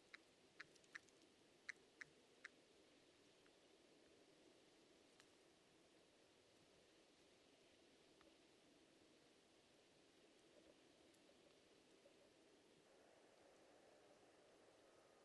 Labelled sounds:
European Nightjar (Caprimulgus europaeus)
- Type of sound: song